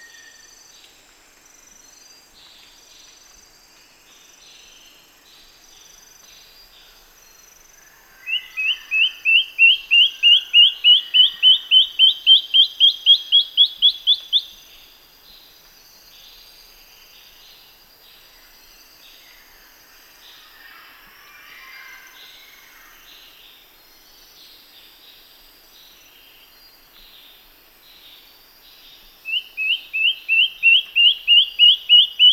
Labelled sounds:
Wing-banded Antbird (Myrmornis torquata)
- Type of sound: song